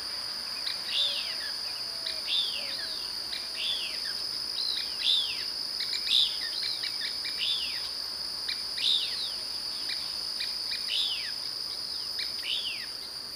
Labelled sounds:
Couch's Kingbird (Tyrannus couchii)
- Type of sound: song